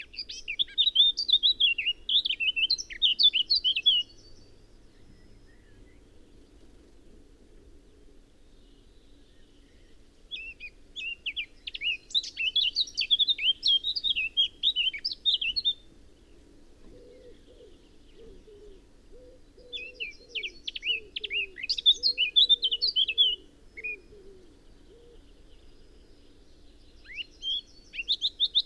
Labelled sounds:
Eurasian Blackcap (Sylvia atricapilla)
- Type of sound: song
- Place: Ryedale District (near Helperthorpe), North Yorkshire, England, United Kingdom
- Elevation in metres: 80
- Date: 2017-06-22 05:47